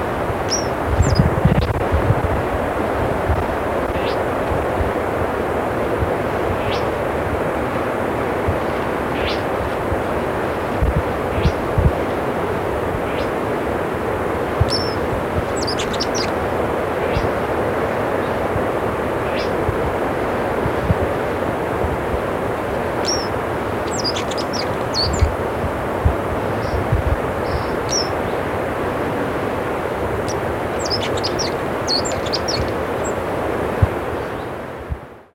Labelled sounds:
Blue-headed Sapphire (Chrysuronia grayi)
- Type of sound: song